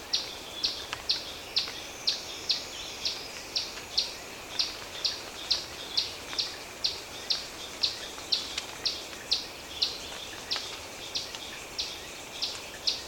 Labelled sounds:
Common Bush Tanager (Chlorospingus flavopectus)